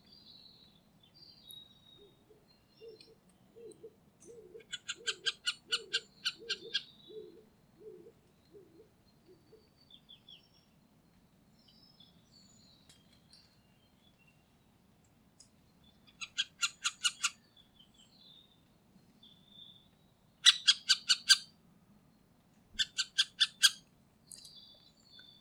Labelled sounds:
Middle Spotted Woodpecker (Dendrocoptes medius)